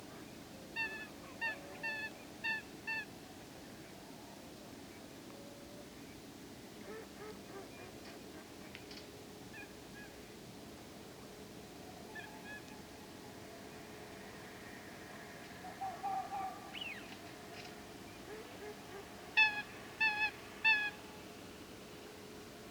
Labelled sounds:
Eurasian Coot (Fulica atra)
- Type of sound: nocturnal flight call
- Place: Radonvilliers, Aube, Grand Est, France
- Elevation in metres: 140
- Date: 2022-01-01 00:00